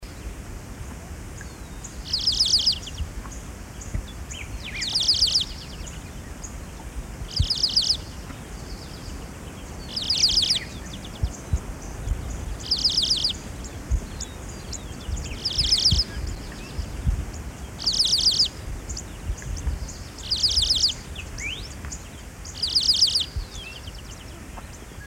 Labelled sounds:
Band-tailed Seedeater (Catamenia analis)
- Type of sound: song
- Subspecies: analis
- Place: Chuquisaca: 11 road km NW Tarabuco, Bolivia
- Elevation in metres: 3350
- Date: 1995-03-09 11:30
- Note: Dry scrub and fields. Ref.: NK CVIA 330-340